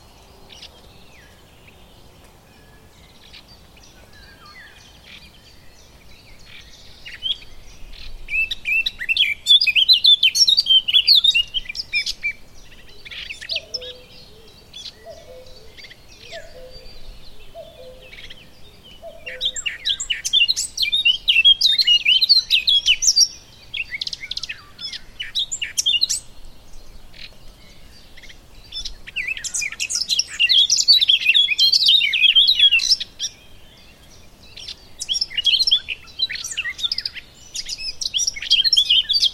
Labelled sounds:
Eurasian Blackcap (Sylvia atricapilla)
- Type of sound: song